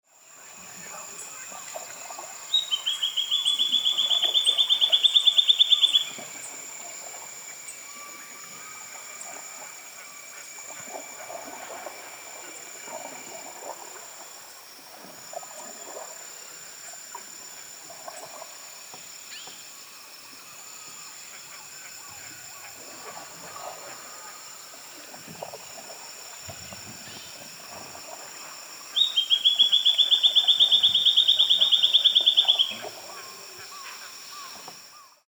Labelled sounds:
Silvered Antbird (Sclateria naevia)
- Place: Manu NP (Reserved Zone), Peru
- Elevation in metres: 340
- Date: 2019-09-30 06:19